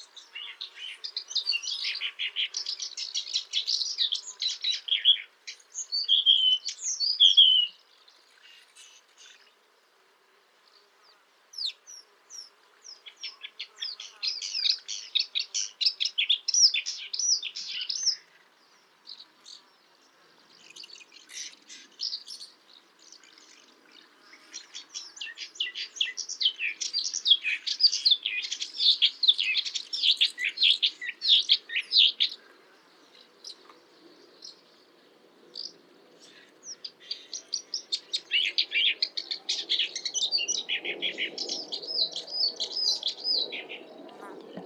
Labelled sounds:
Blunt-winged Warbler (Acrocephalus concinens)
- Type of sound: song